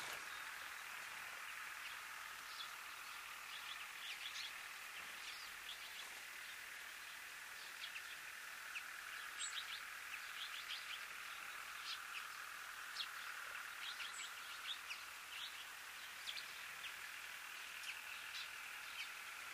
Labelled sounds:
Common Chaffinch (Fringilla coelebs)